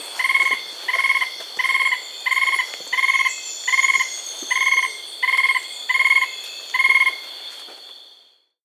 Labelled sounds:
Tatama Tapaculo (Scytalopus alvarezlopezi)
- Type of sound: song
- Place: PNN Tatamá - Cerro Montezuma, Colombia
- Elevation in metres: 1600
- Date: 2020-01-31 07:30